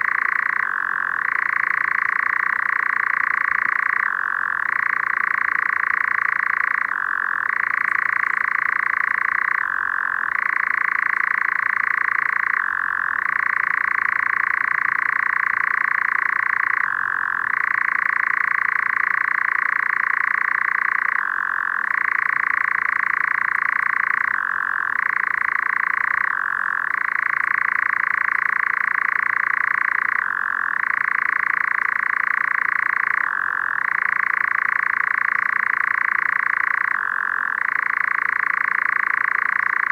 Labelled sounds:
European Nightjar (Caprimulgus europaeus)
- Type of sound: song